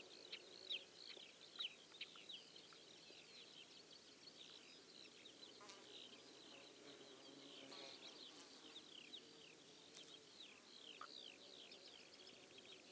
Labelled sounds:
Isabelline Wheatear (Oenanthe isabellina)